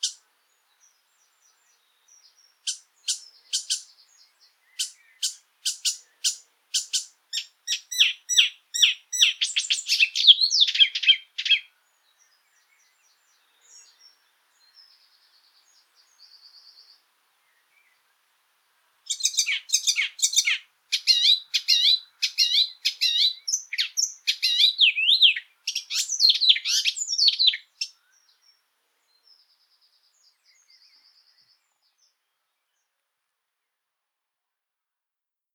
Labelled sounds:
Icterine Warbler (Hippolais icterina)
- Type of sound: song